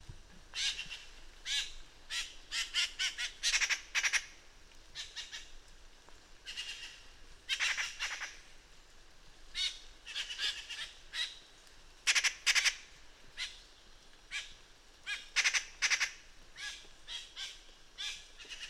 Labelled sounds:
Tufted Jay (Cyanocorax dickeyi)
- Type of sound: begging call, call
- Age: adult, juvenile
- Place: Concordia Municipality, Sinaloa, Mexico
- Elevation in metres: 2000
- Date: 2020-07-09 19:30